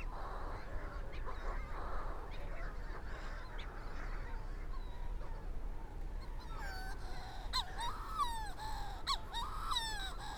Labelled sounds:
Manx Shearwater (Puffinus puffinus)
- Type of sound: call